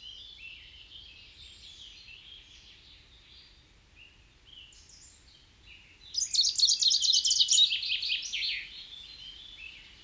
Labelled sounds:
Greenish Warbler (Phylloscopus trochiloides)
- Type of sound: song